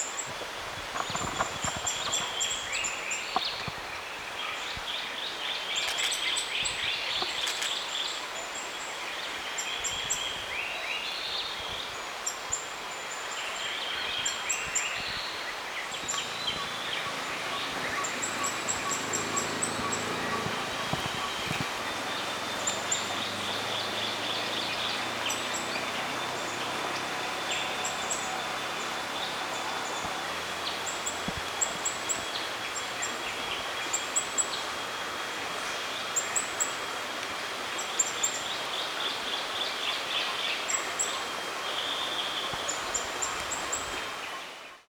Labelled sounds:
Turner's Eremomela (Eremomela turneri)
- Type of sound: call